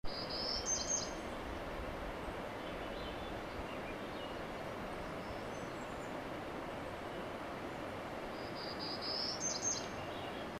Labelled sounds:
Townsend's Warbler (Setophaga townsendi)
- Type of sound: song
- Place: Alderson Lake, Waterton Lakes National Park, Alberta, Canada
- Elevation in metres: 1900
- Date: 2015-07-04 16:00